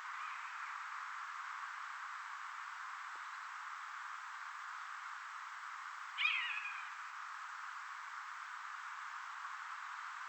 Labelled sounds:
Eurasian Jay (Garrulus glandarius)
- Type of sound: call